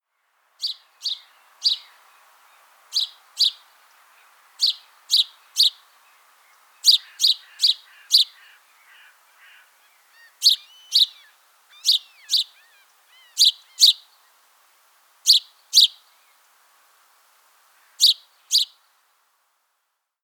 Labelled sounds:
House Sparrow (Passer domesticus)
- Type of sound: song
- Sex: male
- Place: Levanger, Levanger, Nord-Trøndelag, Norway
- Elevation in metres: 20
- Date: 2015-04-28 06:00